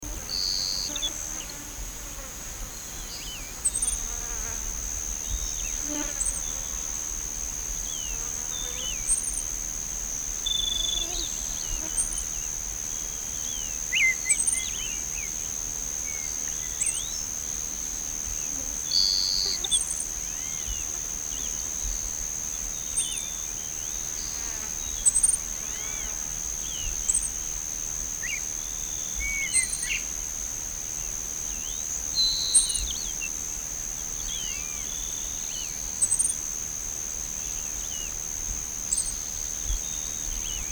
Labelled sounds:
Grassland Sparrow (Ammodramus humeralis)
- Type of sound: song
- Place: Aguara Nu, Paraguay
- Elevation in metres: 440
- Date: 1997-12-03